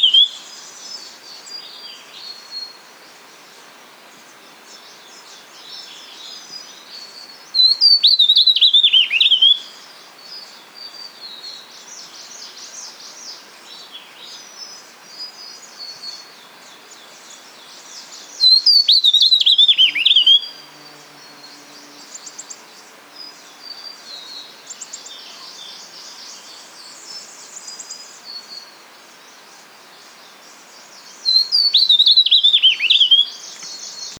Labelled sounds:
Chinese Cupwing (Pnoepyga mutica)
- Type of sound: song